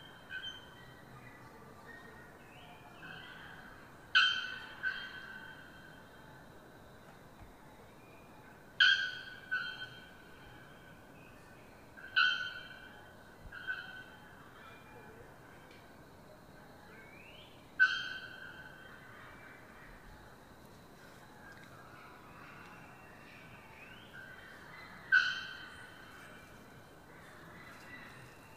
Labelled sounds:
Bare-throated Bellbird (Procnias nudicollis)
- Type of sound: song